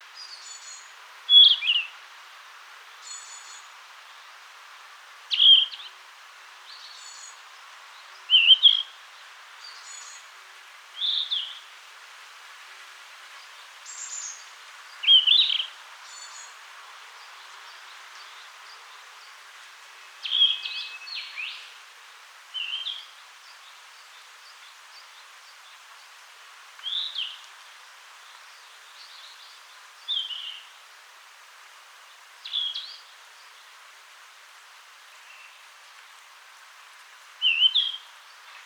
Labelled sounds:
Yellow-rumped Flycatcher (Ficedula zanthopygia)
- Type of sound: song
- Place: Dongzhai Nature Reserve, Xinyang, Henan, China
- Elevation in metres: 180
- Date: 2008-06-02 09:30
- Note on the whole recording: At edge of evergreen secondary broadleaf woodland with a few conifers. Normalised, 24dB HP 1kHz